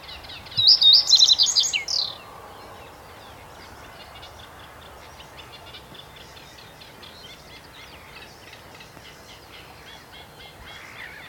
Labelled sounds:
Common Reed Bunting (Emberiza schoeniclus)
- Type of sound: call
- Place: Kuressaare, Saare maakond, Estonia
- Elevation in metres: 0
- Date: 2020-05-05 05:42
- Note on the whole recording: Just a little similar to XC554512 but about 1km away and even more long interval. Also somewhere in the reeds near the sea bay repeating almost same calling in long intervals and no others with similar pattern nearby